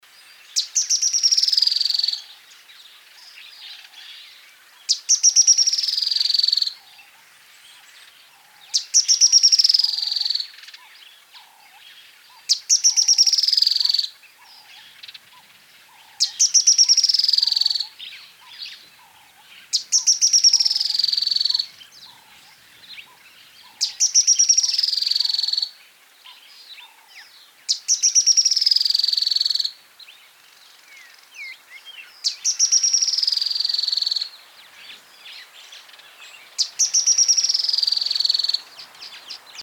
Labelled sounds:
Namaqua Warbler (Phragmacia substriata)
- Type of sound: song
- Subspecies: substriata
- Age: adult
- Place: 70km S of Calvinia on Route 355, Hantam Municipality, Namakwa, Northern Cape, South Africa
- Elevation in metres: 400
- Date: 2019-10-23 12:34